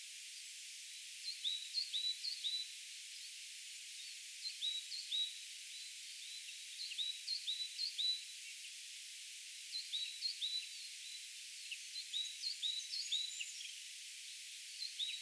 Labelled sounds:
Coal Tit (Periparus ater)
- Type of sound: song